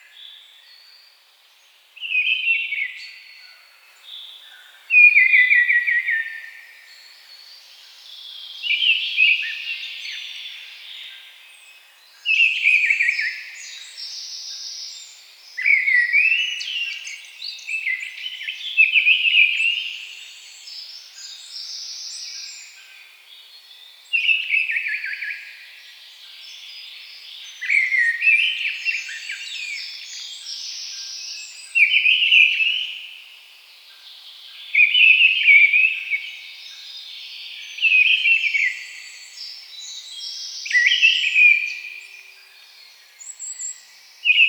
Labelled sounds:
Mistle Thrush (Turdus viscivorus)
- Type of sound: song
- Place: Hagenheimer Wald near Hofstetten, Landsberg /Lech, Oberbayern, Bayern, Germany
- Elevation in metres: 700
- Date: 2016-04-10 08:26
- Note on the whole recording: In 2008 I first heard a Mistle Thrush with „endless“ sequences of a very special düdüdü-motive, very loudly and powerful. Look at my first note in XC187615 and the following recordings from XC349567 to XC349591. In the following years soon this motive was introduced into other Mistle Thrushs songs in this wood, often not as clear as in the songs of the Mistle Thrush I heard first, and since 2012 the long düdüdü-sequences of the first years were over. In 2015 the düdüdü-motive completely seemed to be gone. But in 2016 it was back and to be heard in its old powerful loudlyness in the songs of at least two Mistle Thrushs in the north and south area of the wood. If one of them still is the same individuum as in first time, I can't decide, specially because even in the first years in the course of springtime the long sequences were shortened. I put 24 recordings into xeno-canto to show the development of this extravagant motive over the time of nine seasons